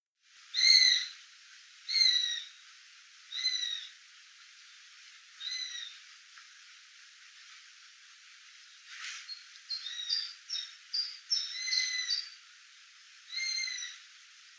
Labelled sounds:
Eurasian Sparrowhawk (Accipiter nisus)
- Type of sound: call
- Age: juvenile
- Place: Westbroek, De Bilt, Utrecht, Netherlands
- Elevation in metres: 0
- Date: 2017-08-01 14:00
- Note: Due to backlight no specifics of plumage seen